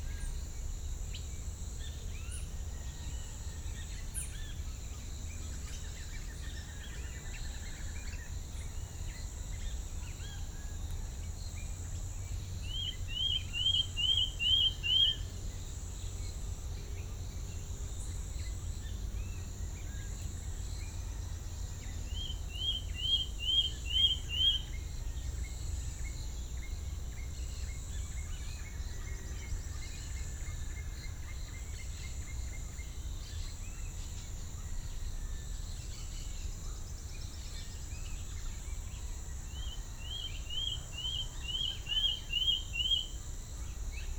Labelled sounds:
Scrub Greenlet (Hylophilus flavipes)
- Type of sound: song